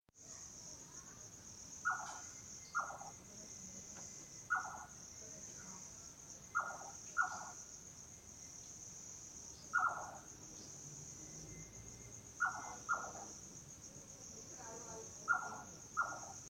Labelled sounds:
Jerdon's Nightjar (Caprimulgus atripennis)
- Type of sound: call
- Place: Bardez (near Penha de França), North Goa, Goa, India
- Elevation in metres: 40
- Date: 2018-01-23 19:19